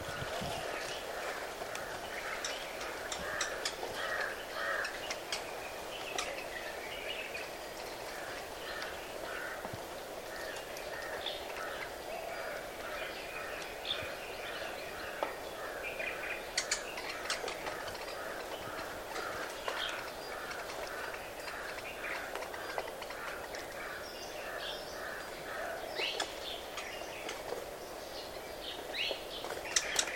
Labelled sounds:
Yellow-crowned Woodpecker (Leiopicus mahrattensis)
- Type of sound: call
- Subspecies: mahrattensis
- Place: Sinhagad valley, Pune, Maharashtra, India
- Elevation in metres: 750
- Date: 2011-01-28 09:06